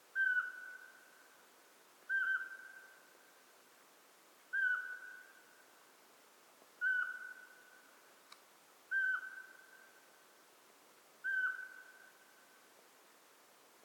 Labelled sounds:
Eurasian Pygmy Owl (Glaucidium passerinum)
- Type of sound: song